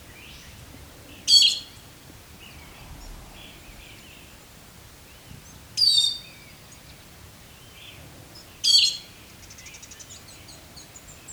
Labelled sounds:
Andean Slaty Thrush (Turdus nigriceps)
- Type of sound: song